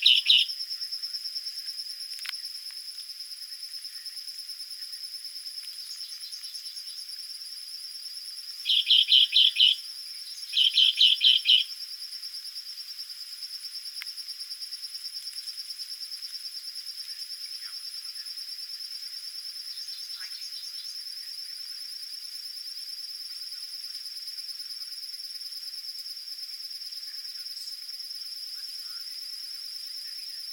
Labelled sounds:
Small Ground Finch (Geospiza fuliginosa)
- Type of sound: call